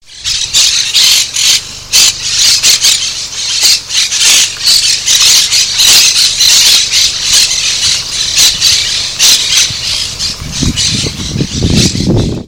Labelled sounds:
Monk Parakeet (Myiopsitta monachus)
- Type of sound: alarm call, call, flight call, song
- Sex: female, male
- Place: Laguna Escondida, José Ignacio, Maldonado, Uruguay
- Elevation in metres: 5
- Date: 2014-02-12 10:00
- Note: birds feeding on the ground near the lagoon